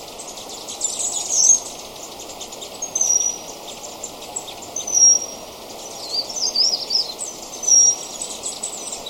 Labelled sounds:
Long-tailed Bush Warbler (Locustella caudata)
- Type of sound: song
- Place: Mount Polis, Luzon, Philippines
- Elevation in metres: 2000
- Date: 2016-02-18 08:30